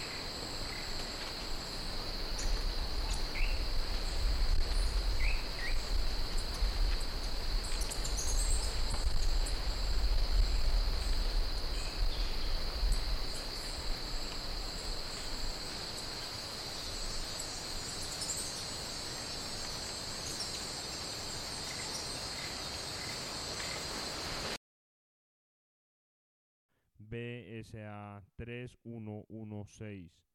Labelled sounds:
Opal-rumped Tanager (Tangara velia)